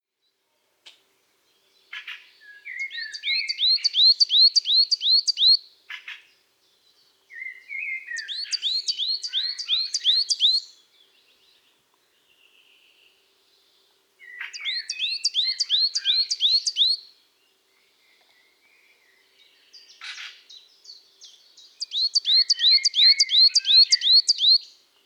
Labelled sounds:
Coal Tit (Periparus ater)
- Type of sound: song
- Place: Holm, Sømna, Nordland, Norway
- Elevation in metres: 20
- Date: 2021-06-05 20:40